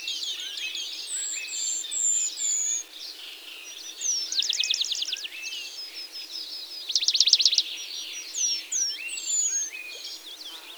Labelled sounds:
Eurasian Penduline Tit (Remiz pendulinus)